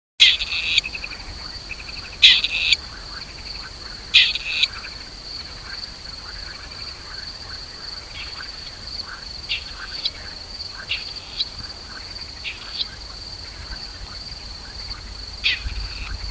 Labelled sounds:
Grey Partridge (Perdix perdix)
- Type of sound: song
- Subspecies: perdix
- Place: Zlatinata, Strelcha, Pazardzhik Province, Bulgaria
- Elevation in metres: 480
- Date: 2015-06-01 21:17